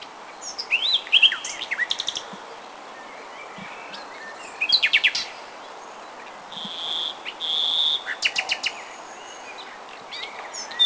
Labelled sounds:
Common Nightingale (Luscinia megarhynchos)
- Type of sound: song